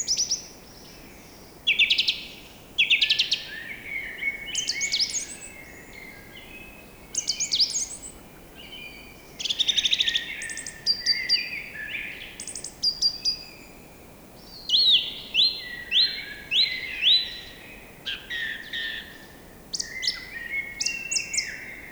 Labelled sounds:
Song Thrush (Turdus philomelos)
- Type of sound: song